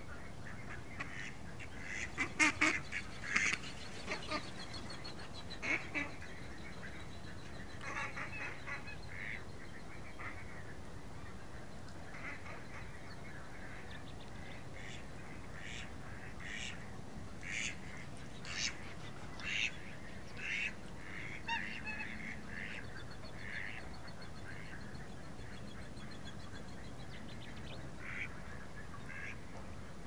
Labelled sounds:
Mallard (Anas platyrhynchos)
- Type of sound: call, flight call
- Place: Arrondissement de Caen (near Saint-Pierre-du-Jonquet), Calvados, Normandy, France
- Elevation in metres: 0
- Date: 2024-04-08 04:14